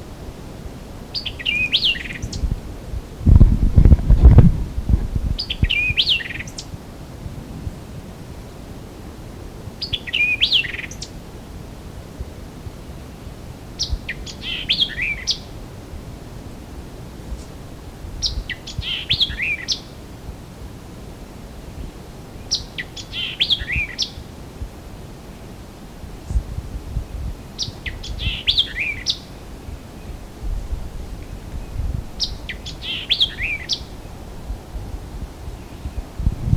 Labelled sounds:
White-eyed Vireo (Vireo griseus)
- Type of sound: song